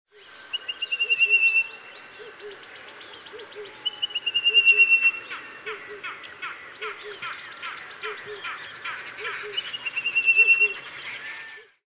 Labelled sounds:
Orange-breasted Bushshrike (Chlorophoneus sulfureopectus)
- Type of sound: song
- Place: Okavango river area, Rundu, Namibia
- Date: 2016-11-17 7:00